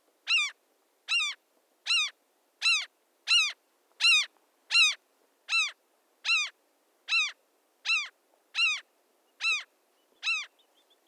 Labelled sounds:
Common Gull (Larus canus)
- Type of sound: call
- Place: Stortjärnen, Ljungdalen, Jämtland, Sweden
- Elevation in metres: 850
- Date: 2015-07-02 06:59
- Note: A worried bird circled around me